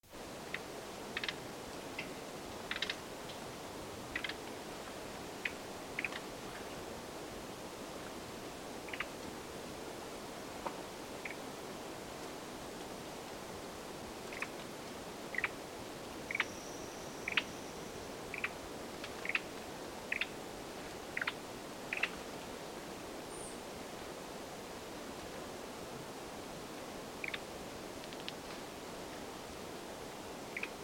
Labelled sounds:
Grey-breasted Wood Wren (Henicorhina leucophrys)
- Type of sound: call
- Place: Huila, San Agustín, Reserva Los Yalcones, El Palmar. Interfluvio Quebrada El Palmar - Rio Balseros, Colombia
- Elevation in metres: 2500
- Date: 2005-08-14 8:15